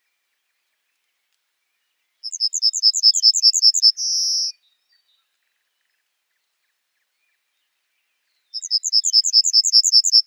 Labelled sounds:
Yellowhammer (Emberiza citrinella)
- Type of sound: song